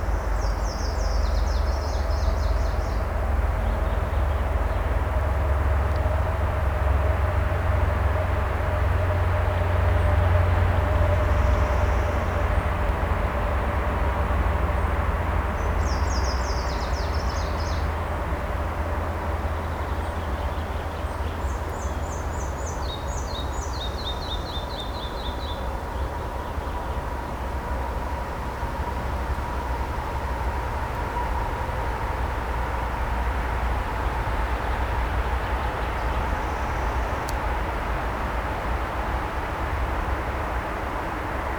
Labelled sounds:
Red-breasted Flycatcher (Ficedula parva)
- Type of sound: song